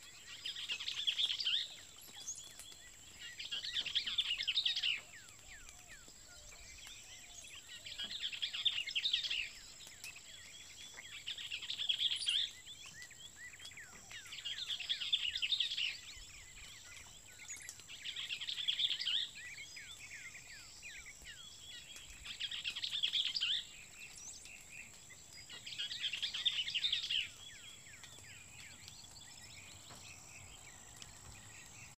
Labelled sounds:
Bell's Vireo (Vireo bellii)
- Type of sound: song